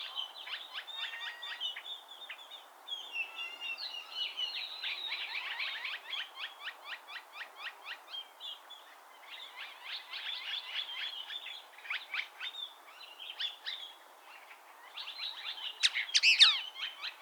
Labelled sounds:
Cassin's Kingbird (Tyrannus vociferans)
- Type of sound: call